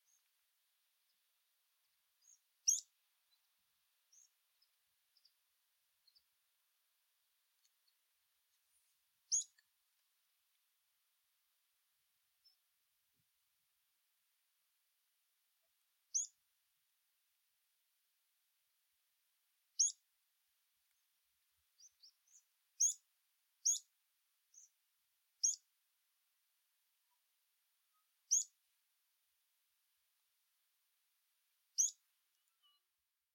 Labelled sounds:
European Rock Pipit (Anthus petrosus)
- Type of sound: call